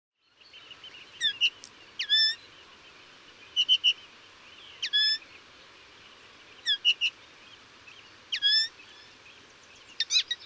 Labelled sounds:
Common Linnet (Linaria cannabina)
- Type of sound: call
- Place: Scherpenisse, Tholen, Zeeland, Netherlands
- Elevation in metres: 0
- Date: 2019-05-23 07:30
- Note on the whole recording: Calls or simple song of a female